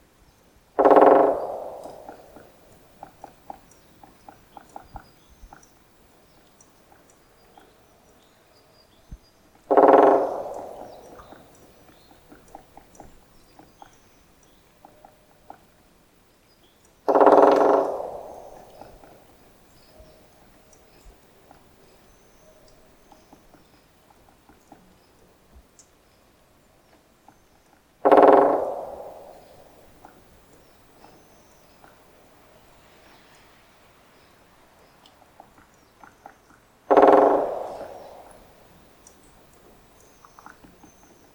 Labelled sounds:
Great Spotted Woodpecker (Dendrocopos major)
- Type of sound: drumming
- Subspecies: major
- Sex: female
- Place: Gmina Izabelin (near Izabelin C), warszawski zachodni, mazowieckie, Poland
- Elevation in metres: 90
- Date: 2017-02-02 14:00
- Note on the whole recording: Female drumming in the wall of the big house next to rain gutter (louder). The male in this thimes eating scot's pine cone (voice in the background)